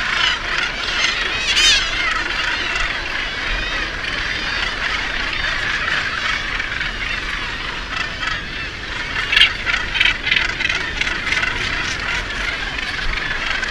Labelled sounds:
Northern Gannet (Morus bassanus)